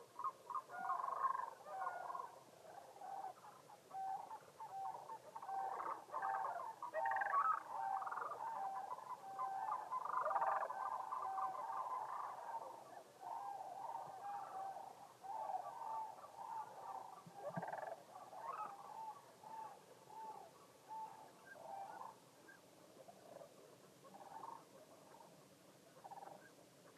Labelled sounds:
Sandhill Crane (Antigone canadensis)
- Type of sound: call